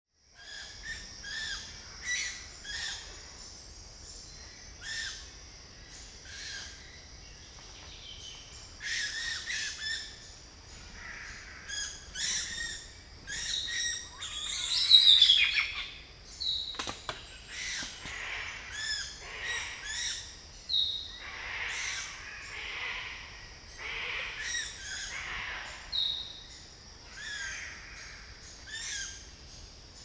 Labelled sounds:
Bridled Honeyeater (Bolemoreus frenatus)
- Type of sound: call, song
- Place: Paluma Range National Park, Queensland, Australia
- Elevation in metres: 900
- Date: 2022-02-10 16:30